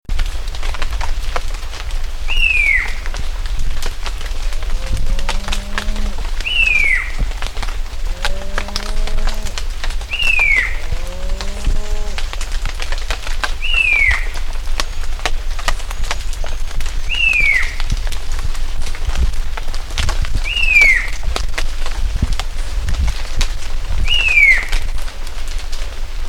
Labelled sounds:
Ocellated Tapaculo (Acropternis orthonyx)
- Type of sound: song
- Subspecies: infuscatus
- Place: Bellavista, Tandayapa, Ecuador
- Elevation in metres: 2300
- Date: 2006-03-23 7:30